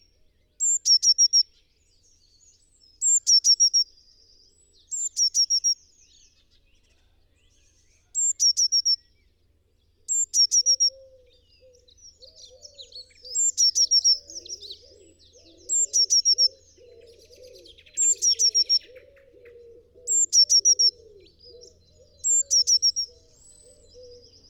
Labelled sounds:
Eurasian Blue Tit (Cyanistes caeruleus)
- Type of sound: song